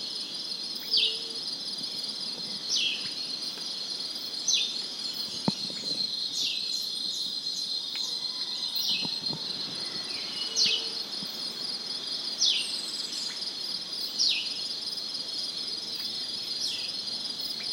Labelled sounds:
Chivi Vireo (Vireo chivi)
- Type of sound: call